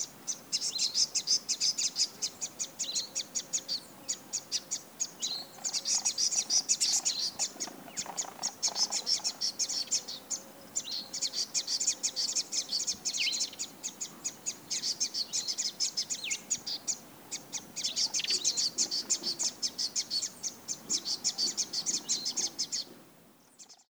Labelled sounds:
Southern Double-collared Sunbird (Cinnyris chalybeus)